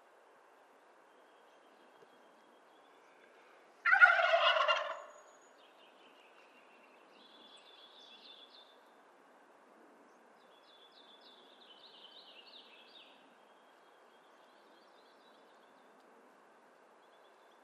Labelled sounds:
Wild Turkey (Meleagris gallopavo)
- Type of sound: call